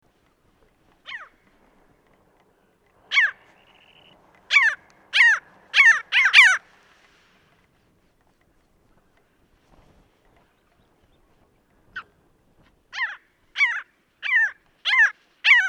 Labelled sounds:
Parasitic Jaeger (Stercorarius parasiticus)
- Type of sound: call
- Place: Gaswell Road, Barrow, North Slope Borough, Alaska, United States
- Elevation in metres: 0
- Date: 2014-06-28 10:30
- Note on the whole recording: calls from the same pair of birds as in XC203452. They start out calling as they are mobbing the recordist, and then switch to chasing away a Pomarine Jaeger that flew in to investigate (calls from the Pomarine can be heard from 0:26 to 0:35). They then resume mobbing the recordist, with a broken-wing distraction display at 2:00